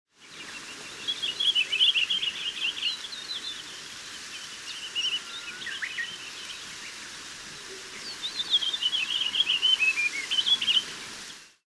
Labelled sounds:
Pine Grosbeak (Pinicola enucleator)